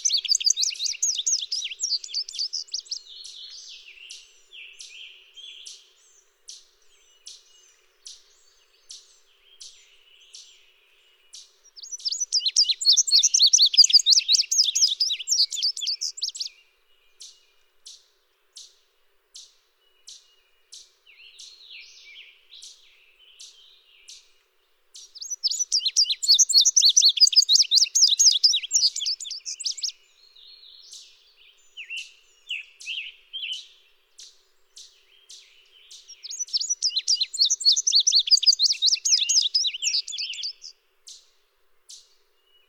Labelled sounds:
Indigo Bunting (Passerina cyanea)
- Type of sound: song